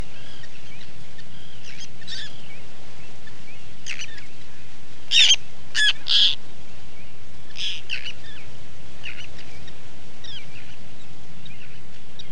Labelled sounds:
Roseate Tern (Sterna dougallii)
- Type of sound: nocturnal flight call
- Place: Carne, Wexford, County Wexford, Ireland
- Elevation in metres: 0
- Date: 2022-07-13 02:30